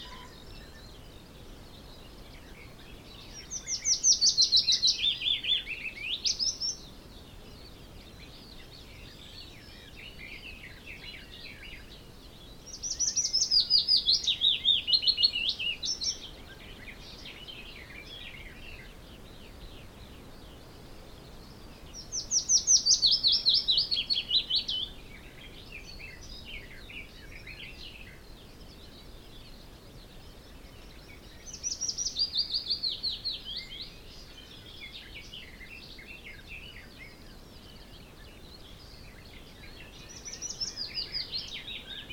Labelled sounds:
Willow Warbler (Phylloscopus trochilus)
- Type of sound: song